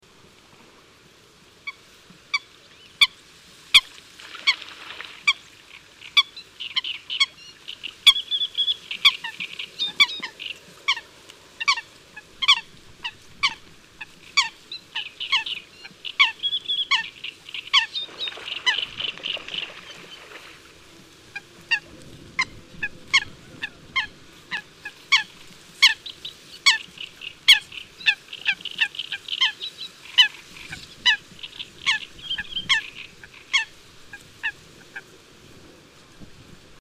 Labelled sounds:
Eurasian Coot (Fulica atra)
- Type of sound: call
- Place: Objezierze, Wielkopolskie Voivodeship, Poland
- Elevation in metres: 60
- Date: 2013-04-26 12:30
- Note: Few individuals chasing each other